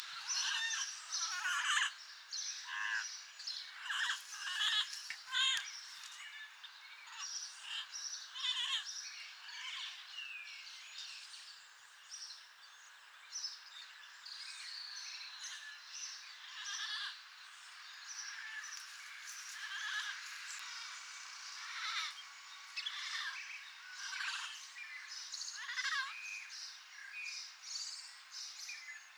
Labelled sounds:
Yellow-headed Amazon (Amazona oratrix)
- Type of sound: call
- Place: Guadalupe Hidalgo, San Lorenzo Cacaotepec, Oaxaca, Mexico
- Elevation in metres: 1600
- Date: 2021-05-10 07:00